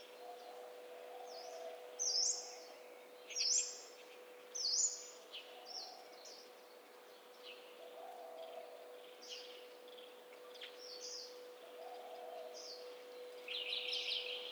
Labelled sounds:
Yellow-browed Warbler (Phylloscopus inornatus)